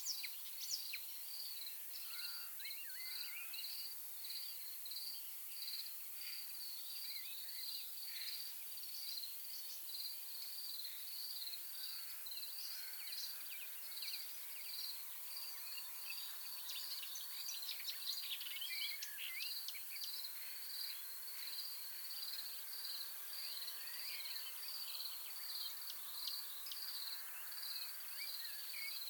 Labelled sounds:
Marsh Warbler (Acrocephalus palustris)
- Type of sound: song